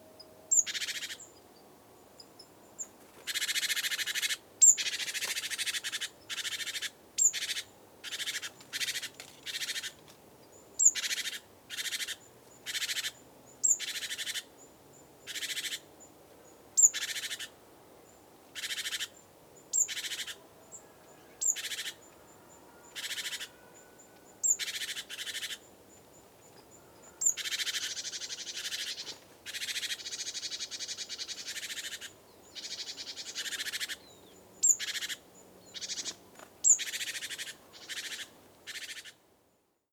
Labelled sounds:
Great Tit (Parus major)